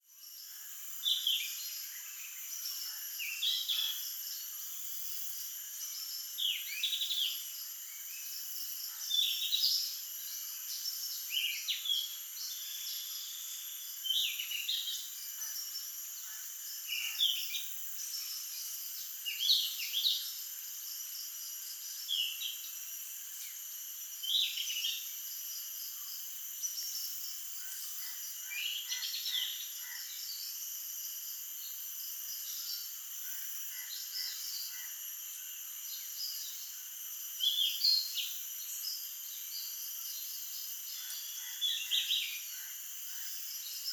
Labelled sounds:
Yellow-rumped Flycatcher (Ficedula zanthopygia)
- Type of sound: song, subsong
- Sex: male
- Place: Ketam Mangroves, Pulau Ubin, Singapore
- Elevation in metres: 10
- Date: 2022-02-19 08:30